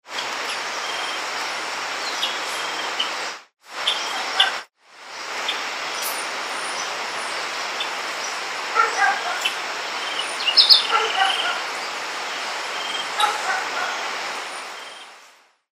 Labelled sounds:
Tooth-billed Tanager (Piranga lutea)
- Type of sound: call
- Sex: male
- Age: adult
- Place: El Eden del Combeima, Ibagué, Tolima, Colombia
- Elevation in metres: 1600
- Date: 2022-11-19 10:08